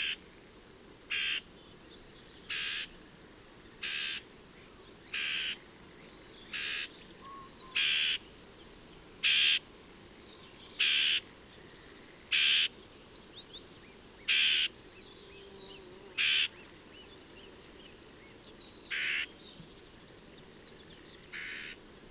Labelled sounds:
Common Whitethroat (Curruca communis)
- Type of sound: call